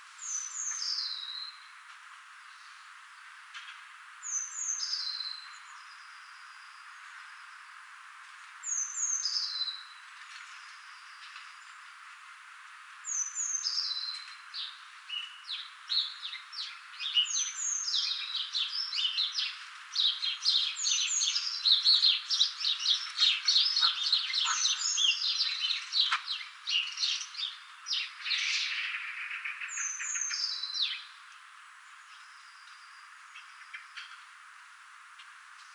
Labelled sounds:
Eurasian Blue Tit (Cyanistes caeruleus)
- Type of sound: song